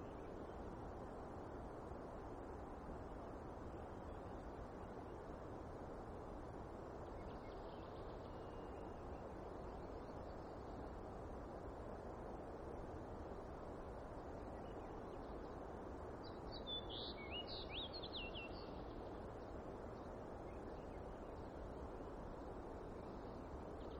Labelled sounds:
Red Fox Sparrow (Passerella iliaca)
- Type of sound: song